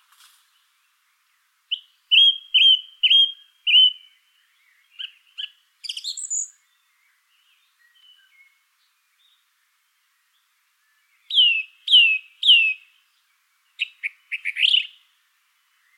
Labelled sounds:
Song Thrush (Turdus philomelos)
- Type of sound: song